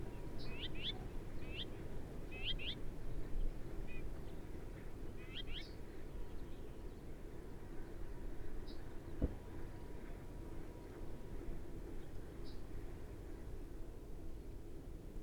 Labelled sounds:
Common Whitethroat (Curruca communis)
- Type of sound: call
- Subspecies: communis
- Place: Ryedale District (near Helperthorpe), North Yorkshire, England, United Kingdom
- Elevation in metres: 80
- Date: 2021-06-05 05:54